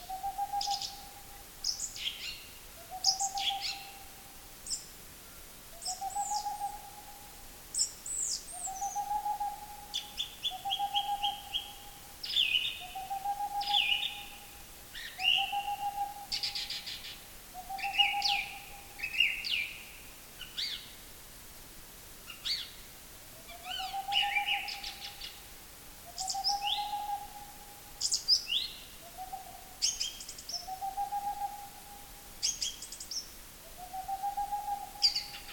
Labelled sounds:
Boreal Owl (Aegolius funereus)
- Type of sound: song